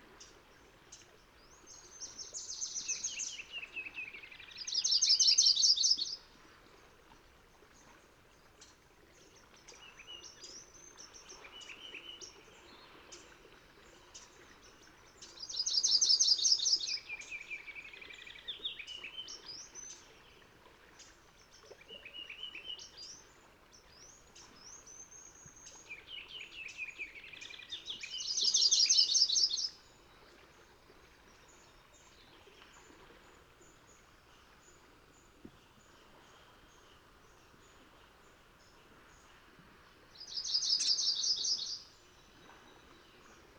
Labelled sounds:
Myrtle Warbler (Setophaga coronata)
- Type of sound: song